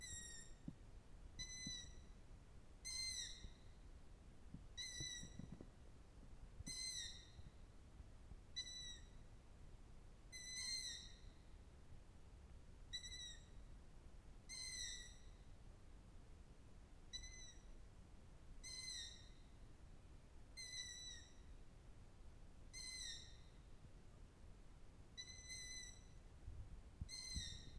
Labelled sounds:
Long-eared Owl (Asio otus)
- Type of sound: begging call, hatchling or nestling
- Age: nestling
- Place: Ängelholm Municipality, Skåne län, Sweden
- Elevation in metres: 70
- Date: 2020-06-05 23:00